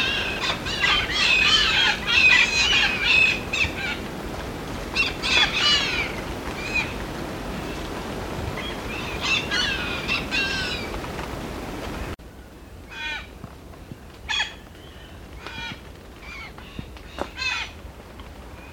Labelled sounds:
Golden-plumed Parakeet (Leptosittaca branickii)
- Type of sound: call